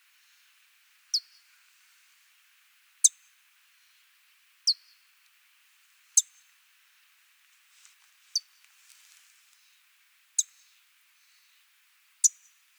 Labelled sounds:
Striped Sparrow (Oriturus superciliosus)
- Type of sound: call